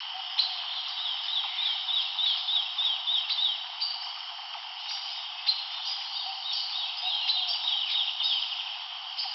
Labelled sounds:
Lemon-chested Greenlet (Hylophilus thoracicus)
- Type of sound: song
- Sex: male
- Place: Camp Bonaventure, French Guiana
- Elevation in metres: 60
- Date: 2023-05-20 07:00